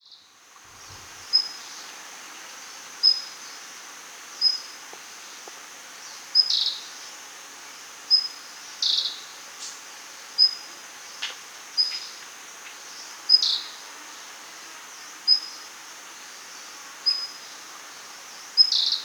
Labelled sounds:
Little Pied Flycatcher (Ficedula westermanni)
- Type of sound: call, song
- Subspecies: australorientis
- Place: Chiang Rai HRDI, Huai Chomphu, Mueang Chiang Rai District, Chiang Rai, Thailand
- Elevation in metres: 1530
- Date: 2023-12-25 14:17